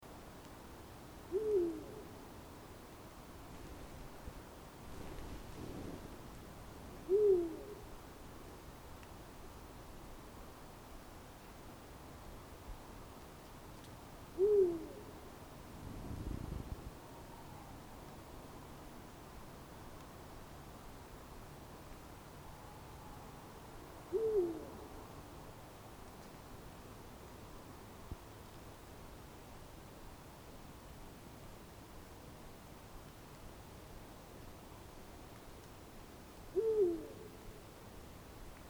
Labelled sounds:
Eurasian Eagle-Owl (Bubo bubo)
- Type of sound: song
- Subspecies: bubo
- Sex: male
- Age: adult
- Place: Milsbeek, Jansberg, Gennep, Limburg, Netherlands
- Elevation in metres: 20
- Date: 2021-12-11 17:00